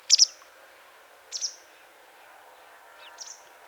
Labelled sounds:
White Wagtail (Motacilla alba)
- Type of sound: call
- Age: adult
- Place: Wetteraukreis (near Reichelsheim (Wetterau)), Darmstadt, Hessen, Germany
- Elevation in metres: 120
- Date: 2021-03-24 11:00